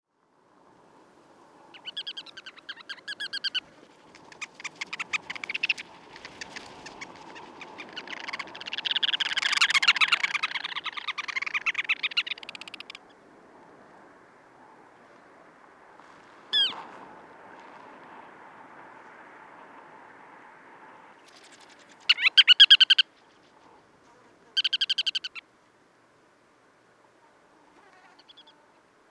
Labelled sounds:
Ruddy Turnstone (Arenaria interpres)
- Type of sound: alarm call
- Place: Nome, Nome Census Area, Alaska, United States
- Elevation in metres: 0
- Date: 2017-06-07 09:57